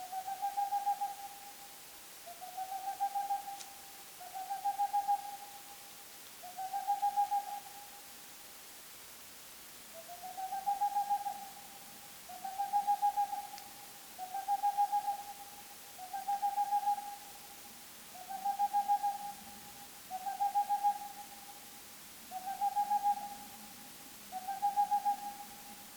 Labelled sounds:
Boreal Owl (Aegolius funereus)